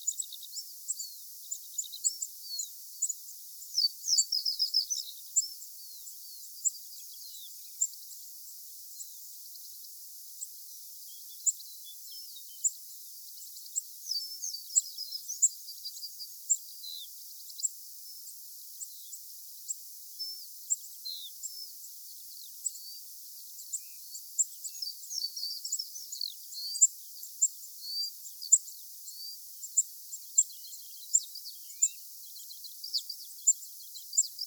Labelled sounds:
Common Reed Bunting (Emberiza schoeniclus)
- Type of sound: begging call
- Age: juvenile
- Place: Brandenburg (near Zehdenick), Brandenburg, Germany
- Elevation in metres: 50
- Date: 2017-05-26 07:30
- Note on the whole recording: I saw an adult nearby